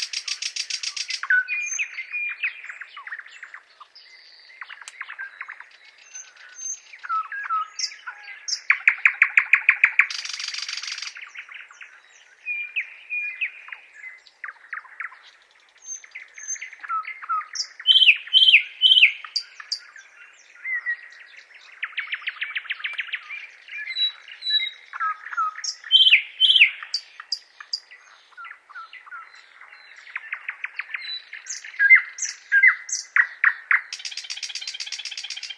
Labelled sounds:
Thrush Nightingale (Luscinia luscinia)
- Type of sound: song